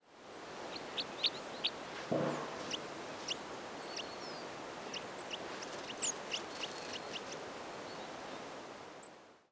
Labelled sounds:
Red Crossbill (Loxia curvirostra)
- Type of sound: call, flight call
- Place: Sääre, Torgu vald, Saaremaa, Estonia
- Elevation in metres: 10
- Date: 2023-10-23 09:30